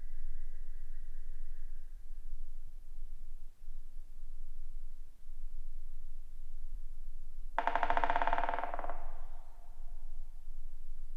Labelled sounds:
White-backed Woodpecker (Dendrocopos leucotos)
- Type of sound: drumming